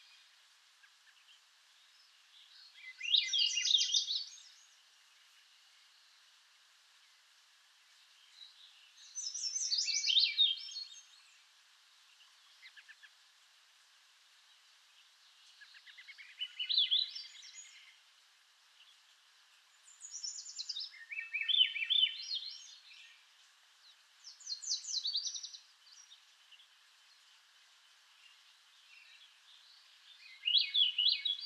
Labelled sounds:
Swainson's Thrush (Catharus ustulatus)
- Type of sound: song